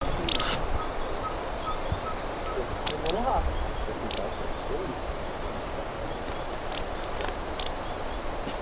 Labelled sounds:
White-throated Tyrannulet (Mecocerculus leucophrys)
- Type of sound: call
- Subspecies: roraimae
- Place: Acampamento base do Monte Roraima, Venezuela
- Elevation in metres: 1900
- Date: 2017-02-04 07:00